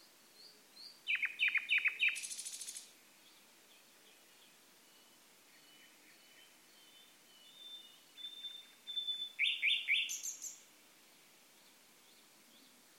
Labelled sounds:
Common Nightingale (Luscinia megarhynchos)
- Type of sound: song